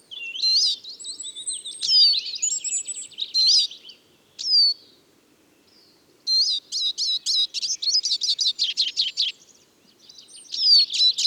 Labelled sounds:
Eurasian Siskin (Spinus spinus)
- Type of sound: song